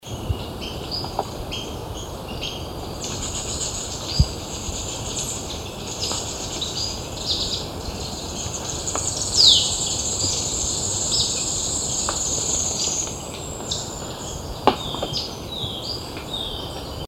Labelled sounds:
Equatorial Greytail (Xenerpestes singularis)
- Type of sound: song
- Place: Morona-Santiago: w-slope Cord. de Cutucú, Ecuador
- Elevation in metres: 1335
- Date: 2002-08-24 09:15